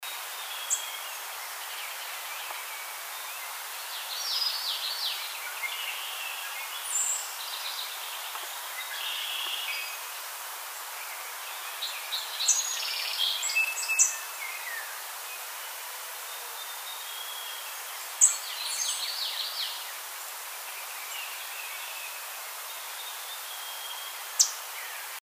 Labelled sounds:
American Redstart (Setophaga ruticilla)
- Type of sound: call, flight call
- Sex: male
- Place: Elsen's Hill, DuPage County, Illinois, United States
- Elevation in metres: 240
- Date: 2016-05-14 06:46